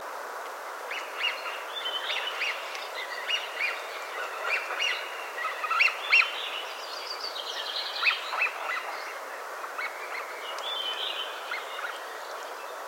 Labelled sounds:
Eurasian Wigeon (Mareca penelope)
- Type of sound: call
- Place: Bardujord, Troms, Norway
- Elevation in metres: 80
- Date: 2015-05-24 09:00
- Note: Duck-like call from a pond with Gadwall, teal etc. Hope to get some feedback on this one :)